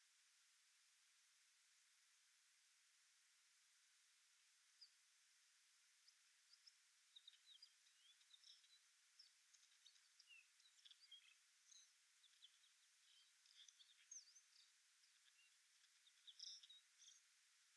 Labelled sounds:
Northern Wheatear (Oenanthe oenanthe)